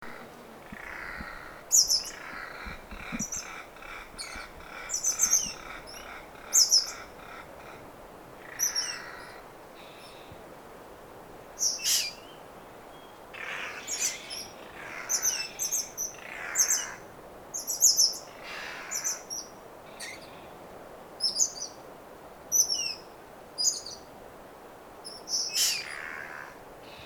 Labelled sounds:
Blue Lorikeet (Vini peruviana)
- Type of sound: song
- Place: Lagon Bleu, Rangiroa, French Polynesia, France
- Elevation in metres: 5
- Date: 2012-03-11 10:30
- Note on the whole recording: natural song; observed in Tournefortia and Cocos